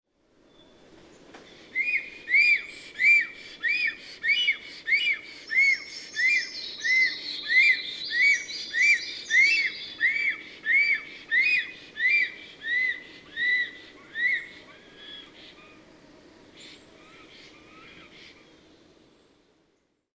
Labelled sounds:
Black Stork (Ciconia nigra)
- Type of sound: 'song-type' calls
- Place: Rozu purvs, Latvia
- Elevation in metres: 100
- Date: 2010-05-13 10:19
- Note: Black Stork calling immediately after landing on nest